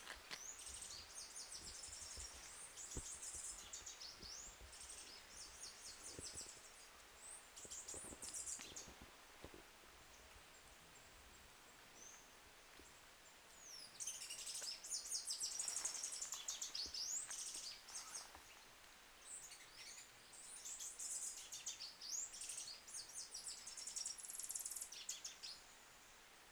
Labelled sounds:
Tricolored Brushfinch (Atlapetes tricolor)
- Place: Avistamiento de aves Doña Dora - km 55, Dagua, Valle del Cauca, Colombia
- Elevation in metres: 1300
- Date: 2022-12-30 09:30